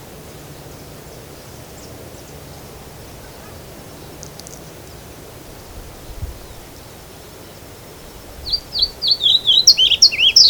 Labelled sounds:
Southern Yellowthroat (Geothlypis velata)
- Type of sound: song